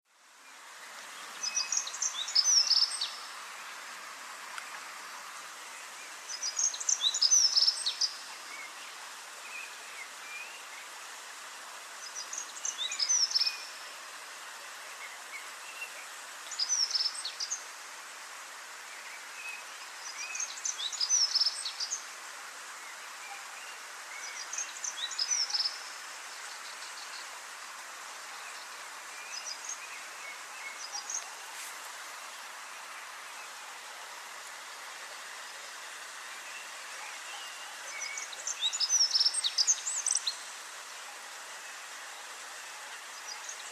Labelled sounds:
Dunnock (Prunella modularis)
- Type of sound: song
- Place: Sítio de Cabanas, São Vicente, Braga, Braga, Portugal
- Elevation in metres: 150
- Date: 2018-04-14 13:19
- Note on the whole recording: River sound